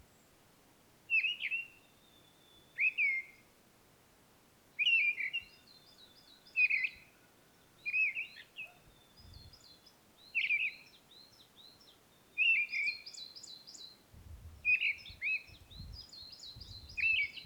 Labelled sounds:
Mistle Thrush (Turdus viscivorus)
- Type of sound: song